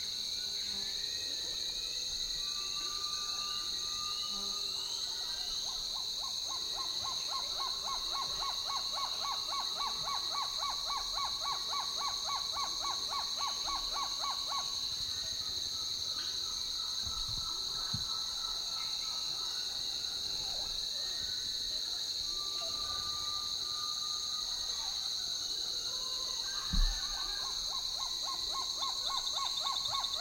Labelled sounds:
Green-backed Trogon (Trogon viridis)